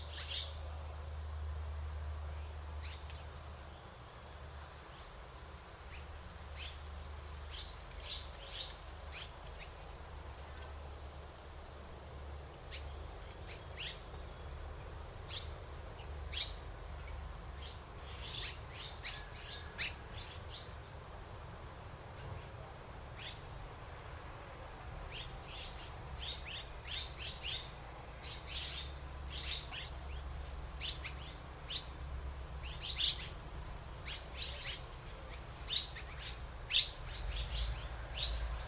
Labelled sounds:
Red-rumped Swallow (Cecropis daurica)